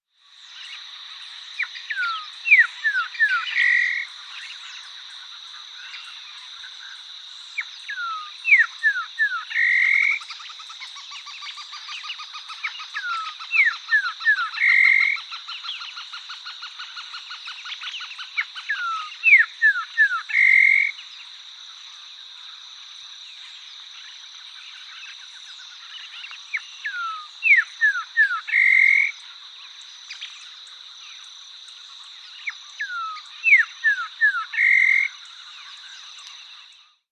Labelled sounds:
Blue-grey Saltator (Saltator coerulescens)
- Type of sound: song
- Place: Quebrada Upaquihua, San Martín, Peru
- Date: 2008-01-02 06:45
- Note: ID certainty 100%. (Archiv. tape 525 side A track 6 seq. A)